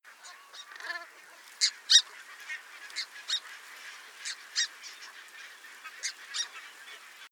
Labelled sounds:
Red-breasted Goose (Branta ruficollis)
- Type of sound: call
- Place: Buren, Ameland, Friesland, Netherlands
- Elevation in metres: 0
- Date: 2021-04-16 11:53